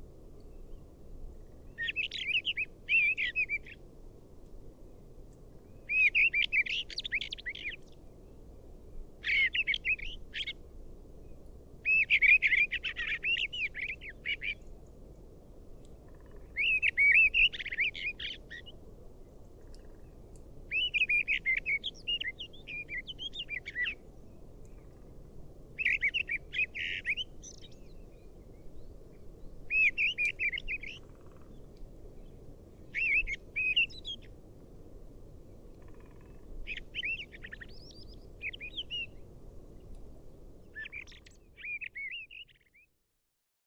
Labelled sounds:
Mistle Thrush (Turdus viscivorus)
- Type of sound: song